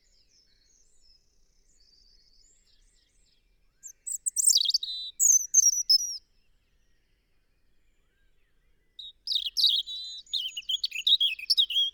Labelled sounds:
European Robin (Erithacus rubecula)
- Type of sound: song